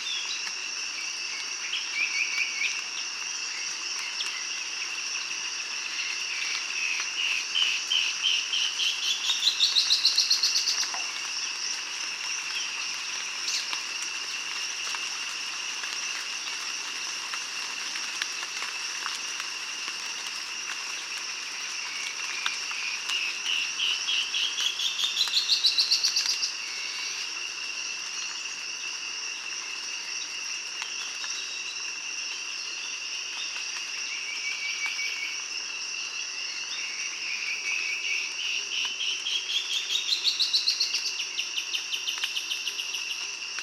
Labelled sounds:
Dusky-throated Antshrike (Thamnomanes ardesiacus)